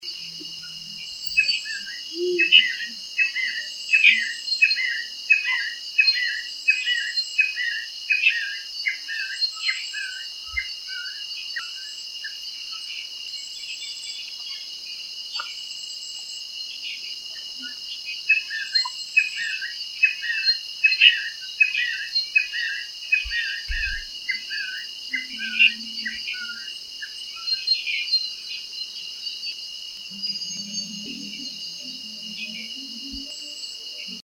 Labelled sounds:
Cinnamon-banded Kingfisher (Todiramphus australasia)
- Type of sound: call, song
- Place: Sumba - forest patch km 51, Indonesia
- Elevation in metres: 650
- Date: 2015-06-14 17:00